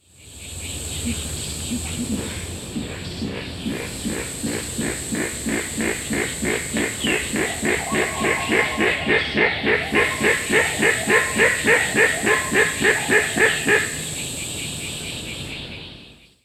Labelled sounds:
Red-necked Crake (Rallina tricolor)
- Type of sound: song
- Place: Marrdja Boardwalk, Daintree National Park, Queensland, Australia
- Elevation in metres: 20
- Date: 2017-01-17 17:30